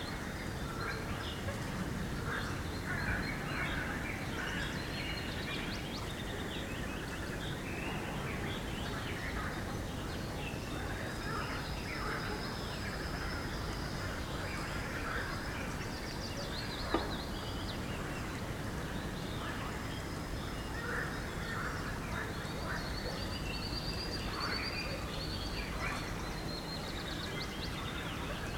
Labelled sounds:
Common Sandpiper (Actitis hypoleucos)